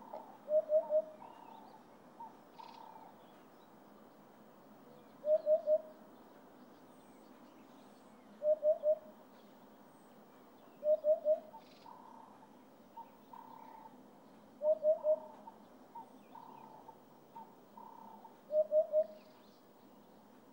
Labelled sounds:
African Hoopoe (Upupa africana)
- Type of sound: call